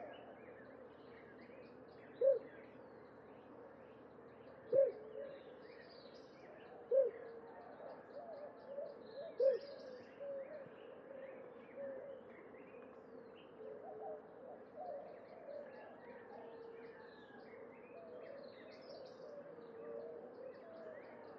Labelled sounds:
Russet-crowned Motmot (Momotus mexicanus)
- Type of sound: call